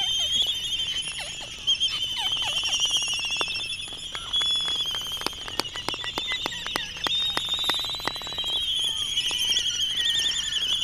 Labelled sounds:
Laysan Albatross (Phoebastria immutabilis)